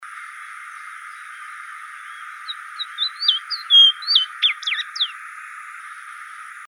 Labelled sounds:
Ruddy-breasted Seedeater (Sporophila minuta)
- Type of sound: song
- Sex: male
- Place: Piscicola NY, Colombia
- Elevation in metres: 900
- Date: 2020-09-12 08:30